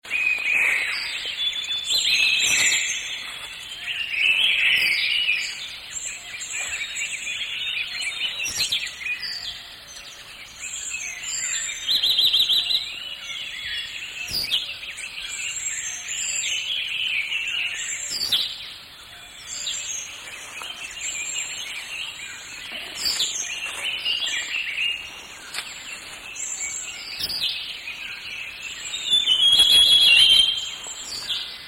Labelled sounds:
Rufous Sibia (Heterophasia capistrata)
- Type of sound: call, song
- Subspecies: bayleyi
- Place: Lava, Darjeeling, West Bengal, India
- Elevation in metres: 700
- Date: 2003-04-15 10:00